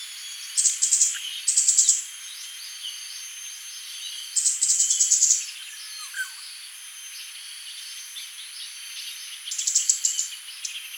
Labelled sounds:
Scarlet-backed Flowerpecker (Dicaeum cruentatum)
- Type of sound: call
- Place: Jurong Lake Gardens, Singapore
- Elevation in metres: 10
- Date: 2020-04-04 10:43